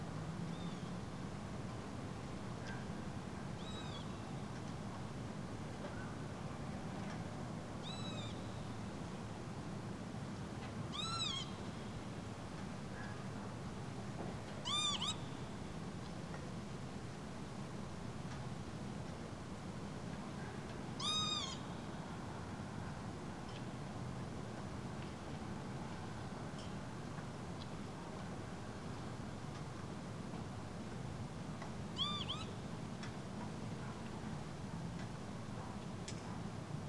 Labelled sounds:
Northern Lapwing (Vanellus vanellus)
- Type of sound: nocturnal flight call
- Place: Marki, powiat wołomiński, mazowieckie, Poland
- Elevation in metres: 80
- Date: 2022-11-01 22:00